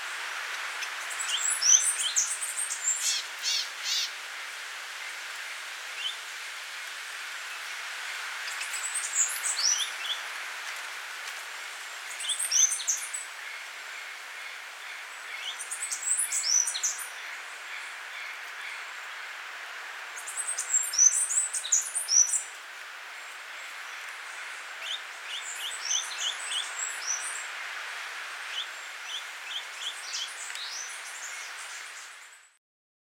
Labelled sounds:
Scrub Greenlet (Hylophilus flavipes)